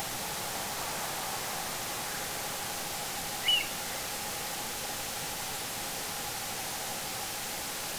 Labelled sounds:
Eurasian Oystercatcher (Haematopus ostralegus)
- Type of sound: flight call, nocturnal flight call
- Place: Saint-Vincent-sur-Jard, Vendée, Pays de la Loire, France
- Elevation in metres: 10
- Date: 2023-02-18 02:37